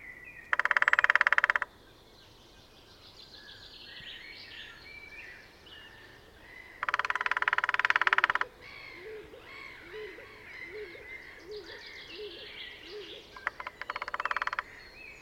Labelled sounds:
Lesser Spotted Woodpecker (Dryobates minor)